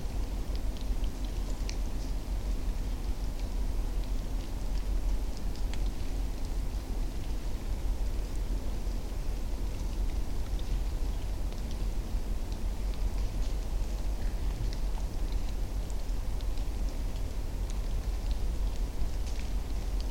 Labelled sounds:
Ural Owl (Strix uralensis)
- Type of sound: song